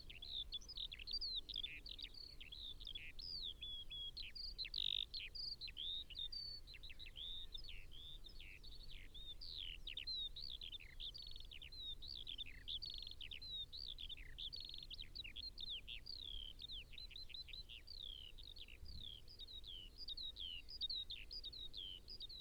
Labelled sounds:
Eurasian Skylark (Alauda arvensis)
- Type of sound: song